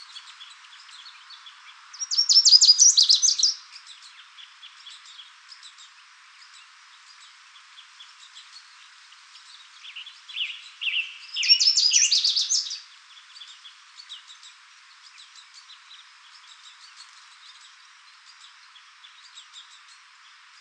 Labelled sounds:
Lazuli Bunting (Passerina amoena)
- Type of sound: song